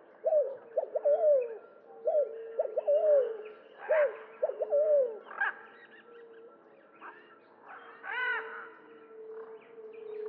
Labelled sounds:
Red-billed Pigeon (Patagioenas flavirostris)
- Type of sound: song